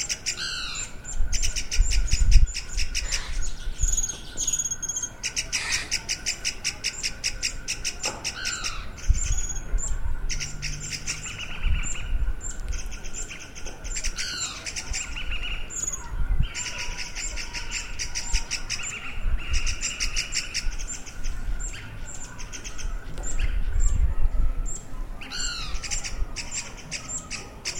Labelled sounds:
Rufous Sibia (Heterophasia capistrata)
- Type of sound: call